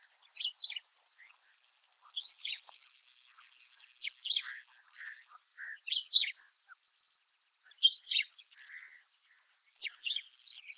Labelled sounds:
Bristled Grassbird (Schoenicola striatus)
- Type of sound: song
- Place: Greater Noida, Gautam Buddh Nagar, Uttar Pradesh, India
- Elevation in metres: 200
- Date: 2016-08-04 08:30